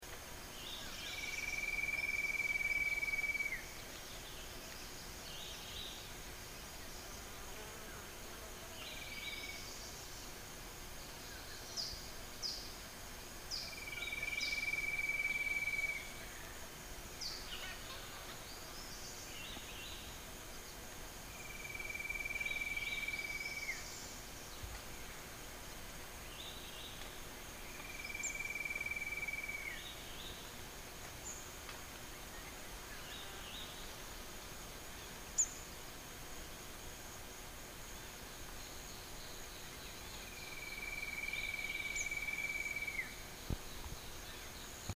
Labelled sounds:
Common Iora (Aegithina tiphia)
- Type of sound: song
- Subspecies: cambodiana
- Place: Sorng Rokavorn Community Forest, Oddar Meanchey Province, Cambodia
- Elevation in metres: 60
- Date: 2010-11-23 09:35